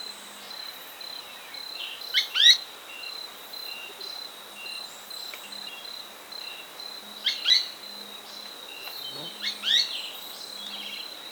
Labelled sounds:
Azara's Spinetail (Synallaxis azarae)
- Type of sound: song